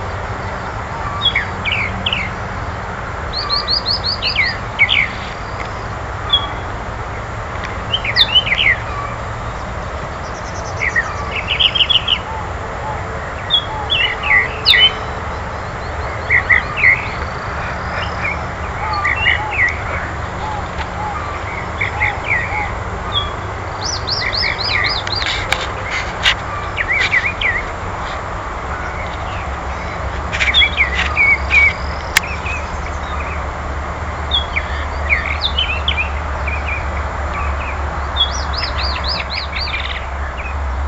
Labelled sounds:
Tropical Gnatcatcher (Polioptila plumbea)